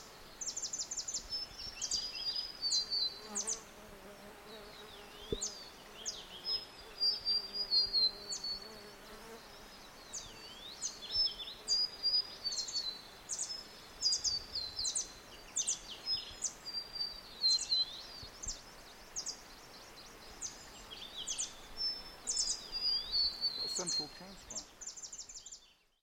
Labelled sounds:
Sichuan Leaf Warbler (Phylloscopus forresti)
- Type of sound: song